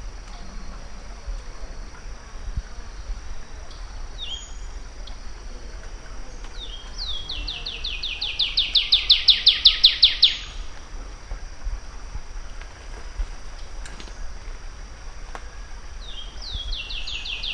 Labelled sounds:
Buff-rumped Warbler (Myiothlypis fulvicauda)
- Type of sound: song